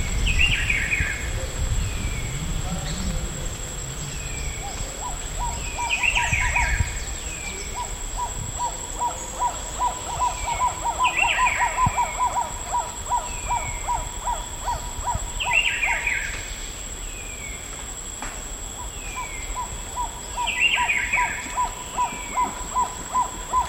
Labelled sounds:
Rufous-browed Peppershrike (Cyclarhis gujanensis)
- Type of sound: song